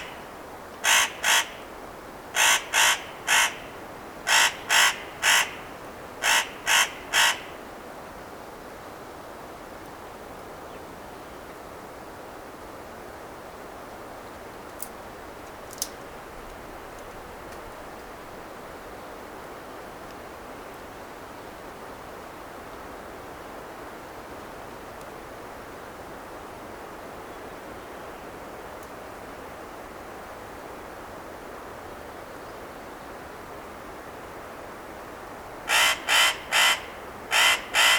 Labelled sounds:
Spotted Nutcracker (Nucifraga caryocatactes)